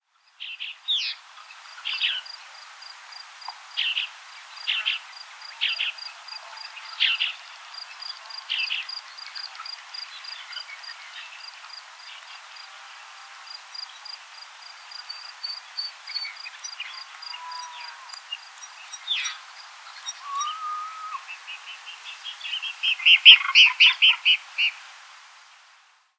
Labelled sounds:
South African Cliff Swallow (Petrochelidon spilodera)
- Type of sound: call
- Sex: female, male
- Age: adult
- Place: City of Matlosana (near Klerksdorp), Southern DC, North West, South Africa
- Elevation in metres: 1400
- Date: 2019-10-27 08:30
- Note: Birds calling from culvert